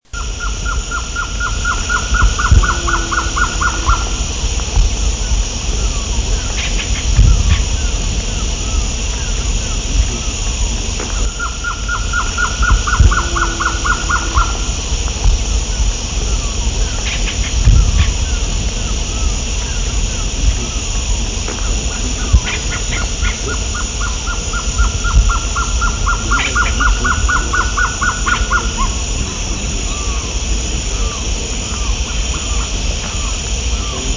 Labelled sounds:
Blue-crowned Trogon (Trogon curucui)
- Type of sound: call, song
- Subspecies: curucui
- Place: Pousada Araras, Pantanal, MT, Brazil
- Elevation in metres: 120
- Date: 1996-11-05 08:30